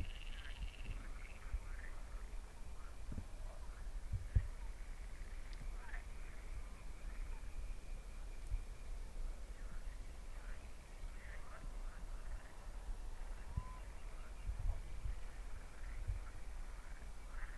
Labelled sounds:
Baillon's Crake (Zapornia pusilla)